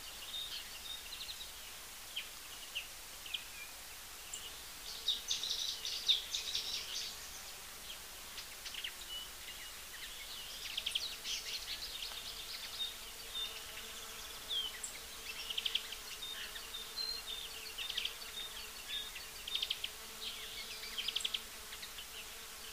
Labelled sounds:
Common Linnet (Linaria cannabina)